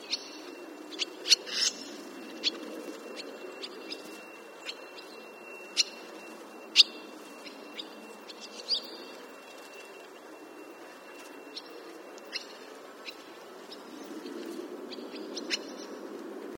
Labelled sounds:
Barn Swallow (Hirundo rustica)
- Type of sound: flight call